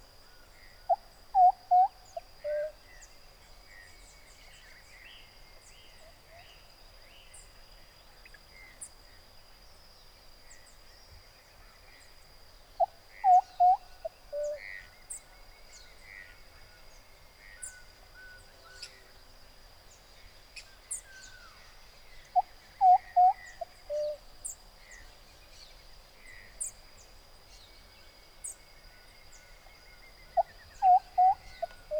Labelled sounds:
Plumbeous Pigeon (Patagioenas plumbea)
- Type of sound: song